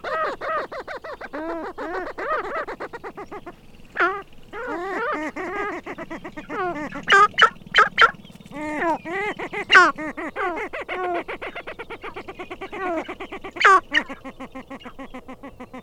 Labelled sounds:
Sharp-tailed Grouse (Tympanuchus phasianellus)